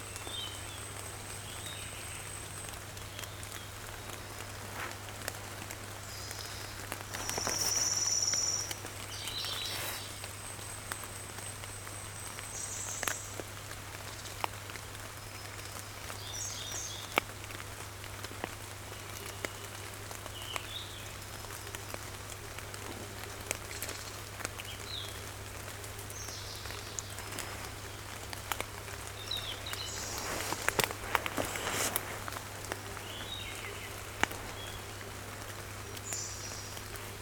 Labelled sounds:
Pale-legged Leaf Warbler (Phylloscopus tenellipes)
- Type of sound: song